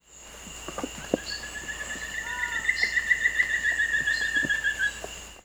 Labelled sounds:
Amazonian Barred Woodcreeper (Dendrocolaptes certhia)
- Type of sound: song
- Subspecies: certhia
- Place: Kabalebo, Suriname
- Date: 2023-02-23 08:00